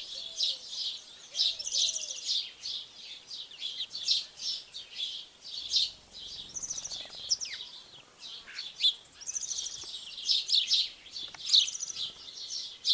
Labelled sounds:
House Sparrow (Passer domesticus)